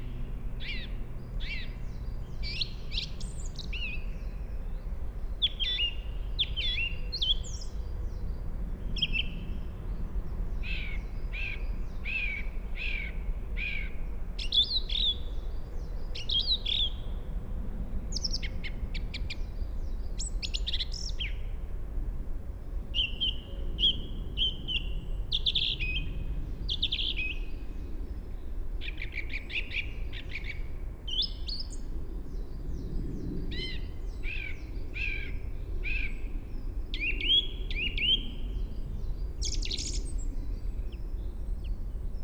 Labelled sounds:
Song Thrush (Turdus philomelos)
- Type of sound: song